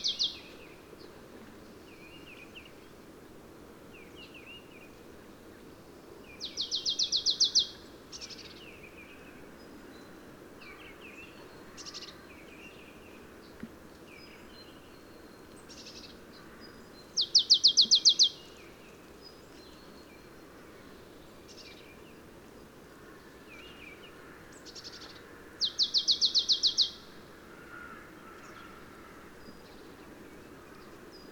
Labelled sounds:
Marsh Tit (Poecile palustris)
- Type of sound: song